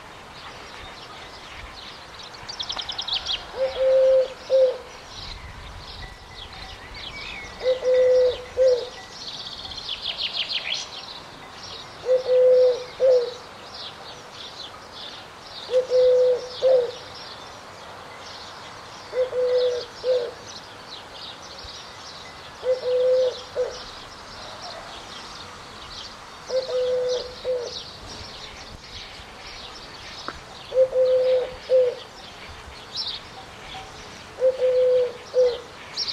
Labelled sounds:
Eurasian Collared Dove (Streptopelia decaocto)